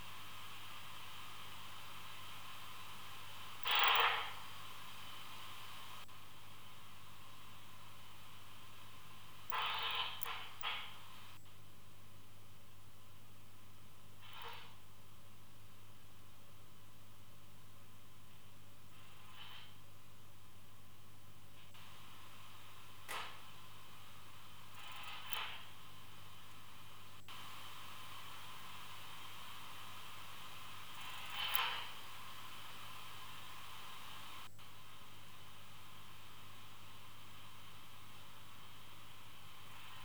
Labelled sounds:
Arnobia ocellata
- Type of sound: calling song
- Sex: male
- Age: adult
- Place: Prachuap Khiri Khan, 45 km W. Hua Hin, Thailand
- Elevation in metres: 350
- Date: 1994-10-18
- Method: studio recording
- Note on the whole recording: Filename: stoc9415_250.wav; light: position-detection lamp; tape no.: KG2/1994; oder anderes Tier; Maennchen-Gesang mit Weibchen-Antwort (Weibchen an Kaefigdeckel, ca. 8 cm entfernt)